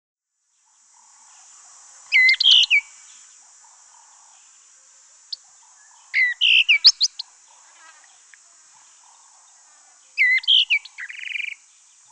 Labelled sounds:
Groundscraper Thrush (Turdus litsitsirupa)